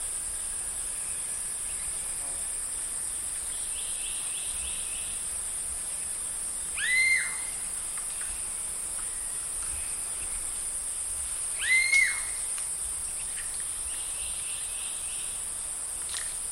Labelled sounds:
Banded Broadbill (Eurylaimus javanicus)